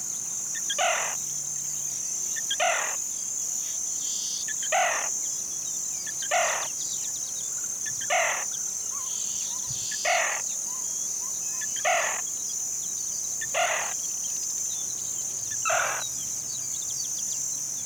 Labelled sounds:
Black Rail (Laterallus jamaicensis)